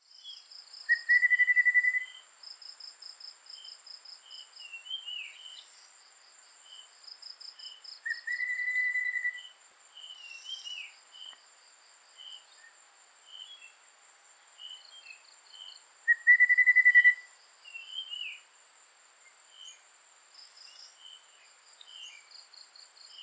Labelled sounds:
Buff-chested Babbler (Cyanoderma ambiguum)
- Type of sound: song
- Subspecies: adjunctum
- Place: Phou Phanang, Vientiane Prefecture, Laos
- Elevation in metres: 260
- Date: 2020-07-26 07:00
- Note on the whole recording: Assumed to be this species rather than Rufous-capped Babbler in this location